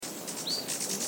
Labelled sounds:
Sierran Elaenia (Elaenia pallatangae)
- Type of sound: call
- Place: Santuario Historico Machu Picchu, Urubamba, Cuzco, Peru
- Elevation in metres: 2900
- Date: 2019-08-19 08:30